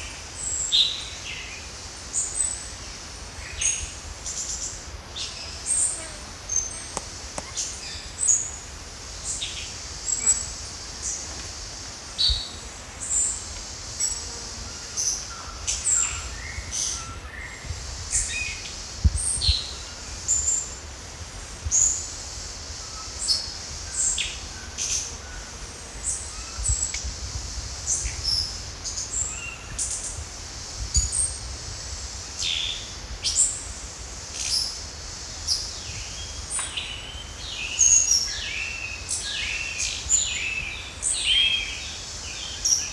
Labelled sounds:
Makira Thrush (Zoothera margaretae)
- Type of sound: song